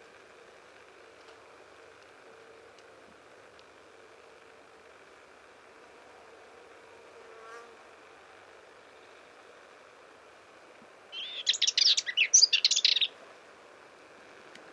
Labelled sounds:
Eastern Subalpine Warbler (Curruca cantillans)
- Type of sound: song